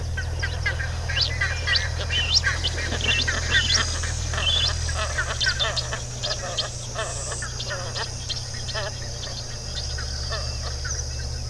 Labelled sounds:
Orinoco Goose (Neochen jubata)
- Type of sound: call
- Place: Apure, Hato el Cedral, Venezuela
- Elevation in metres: 80
- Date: 1992-11-01